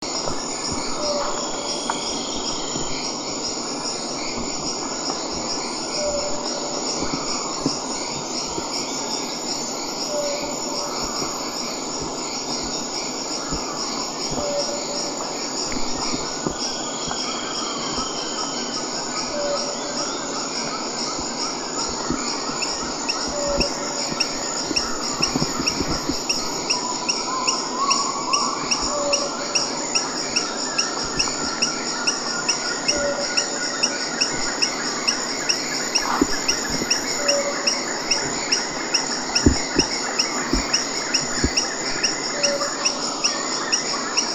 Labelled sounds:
Zigzag Heron (Zebrilus undulatus)
- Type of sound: call
- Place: Cujubim, Rondônia, Brazil
- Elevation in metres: 110
- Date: 2014-11-28 04:30
- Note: FCF1390 - Fonoteca Casa da Floresta